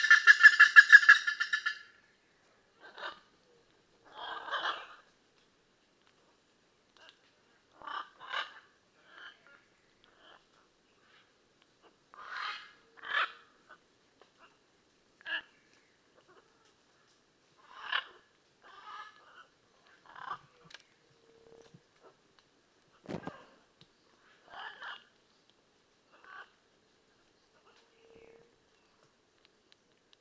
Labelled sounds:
Plumbeous Ibis (Theristicus caerulescens)
- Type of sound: call